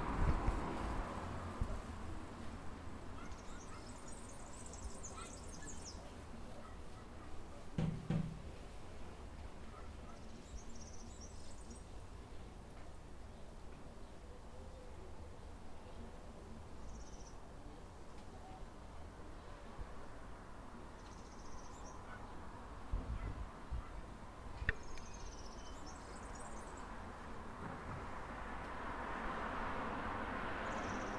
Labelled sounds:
European Serin (Serinus serinus)
- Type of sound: song